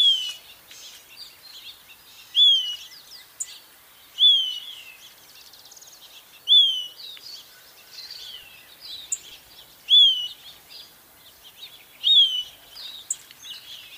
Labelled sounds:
Say's Phoebe (Sayornis saya)